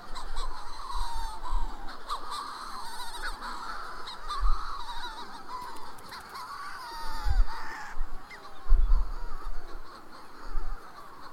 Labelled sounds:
Manx Shearwater (Puffinus puffinus)